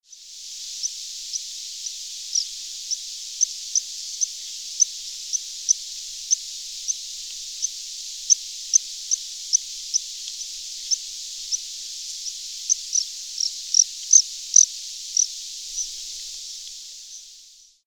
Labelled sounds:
Cinnamon-bellied Ground Tyrant (Muscisaxicola capistratus)
- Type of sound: song
- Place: PN Lanin, Neuquen, Argentina
- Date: 2002-01-20